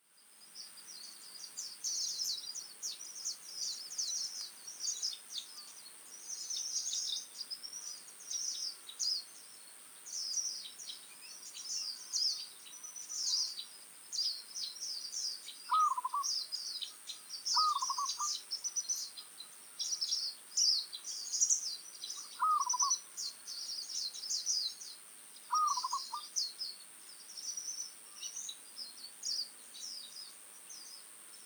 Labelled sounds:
Swinhoe's White-eye (Zosterops simplex)
- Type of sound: call
- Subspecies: simplex
- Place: Nong Pen, Vientiane Prefecture, Laos
- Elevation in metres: 160
- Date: 2024-01-12 07:30
- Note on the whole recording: Contact calls by a small flock feeding in trees; not visually confirmed (may also include Indian White-eye)